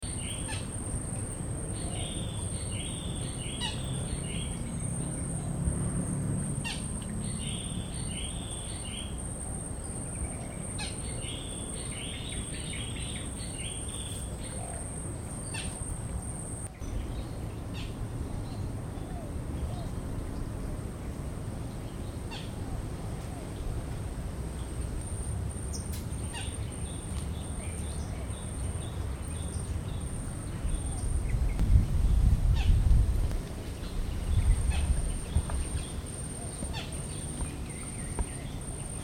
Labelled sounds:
White-browed Crake (Poliolimnas cinereus)
- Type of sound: call
- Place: Denpasar Selatan, Kota Denpasar, Bali, Indonesia
- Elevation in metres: 0
- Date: 2017-10-13 11:30